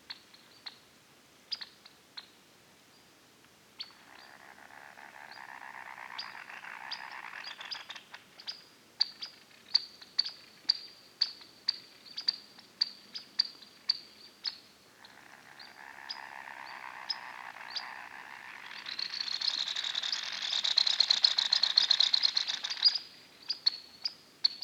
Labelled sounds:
Black-fronted Dotterel (Elseyornis melanops)
- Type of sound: call